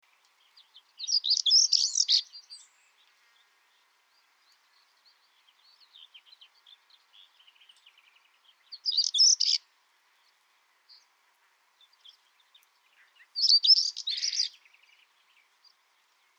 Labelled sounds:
European Stonechat (Saxicola rubicola)
- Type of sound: song
- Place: Le Gros Tienne, Rochefort, Namur, Belgium
- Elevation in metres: 190
- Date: 2018-05-19